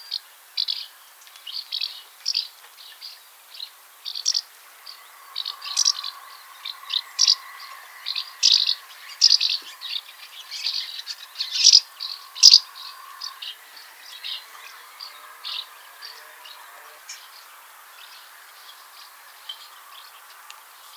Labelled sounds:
Common House Martin (Delichon urbicum)